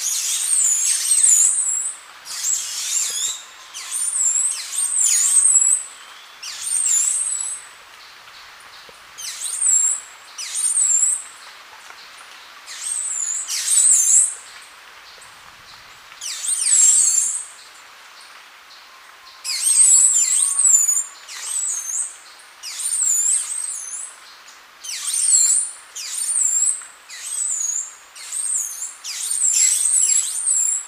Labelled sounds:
Olive-backed Tanager (Mitrospingus oleagineus)
- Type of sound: song